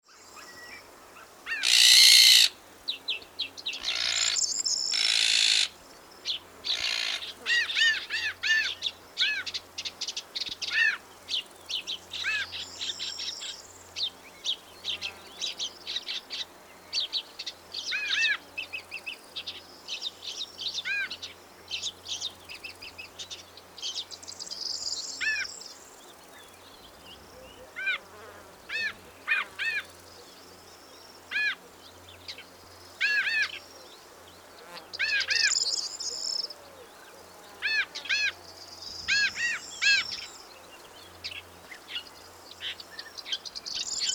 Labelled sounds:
Iberian Magpie (Cyanopica cooki)
- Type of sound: call
- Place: Monroy, Spain
- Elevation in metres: 440
- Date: 2015-05-03 14:00
- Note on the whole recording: couple of individuals foraging in a tree